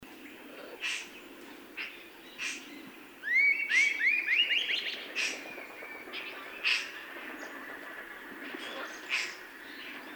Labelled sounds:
Red-billed Scythebill (Campylorhamphus trochilirostris)
- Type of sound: song
- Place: Aquidauana, MS. Fazenda Aguapé, Brazil
- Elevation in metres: 130
- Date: 2004-07-12 06:35
- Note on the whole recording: Cerrado, heavily grazed by cattle, and pastureland